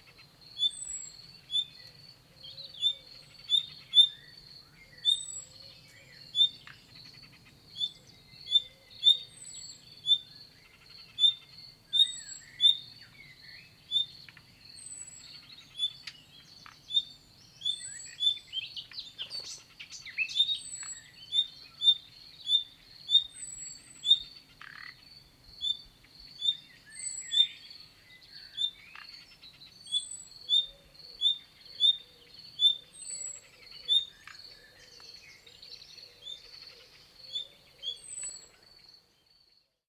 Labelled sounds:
Common Nightingale (Luscinia megarhynchos)
- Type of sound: alarm call